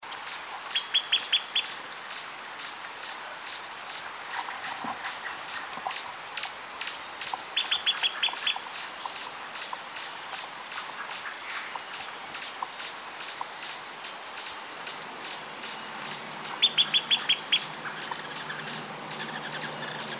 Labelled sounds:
Ochraceous Pewee (Contopus ochraceus)
- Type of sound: call
- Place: Providencia Rd, Los Quetzales NP, San José, Costa Rica
- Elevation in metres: 2900
- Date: 2019-02-14